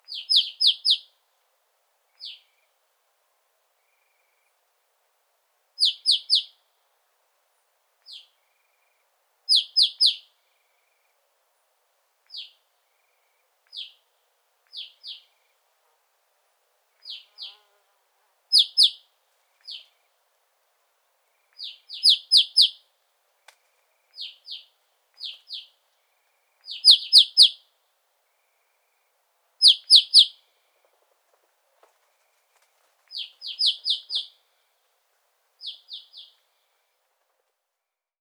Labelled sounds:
White-collared Jay (Cyanolyca viridicyanus)
- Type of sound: call
- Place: Cresta San Lorenzo, Amazonas, Peru
- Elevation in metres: 3100
- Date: 2023-11-10 10:30